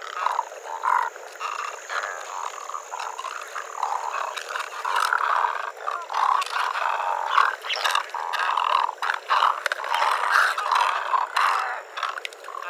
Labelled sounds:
Great Egret (Ardea alba)
- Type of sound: call